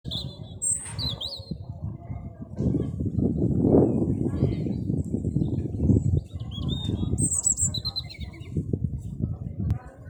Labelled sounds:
European Robin (Erithacus rubecula)
- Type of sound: song
- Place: Campiña de Jerez (near San José del Valle), Cádiz, Andalucía, Spain
- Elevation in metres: 180
- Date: 2023-03-20 10:00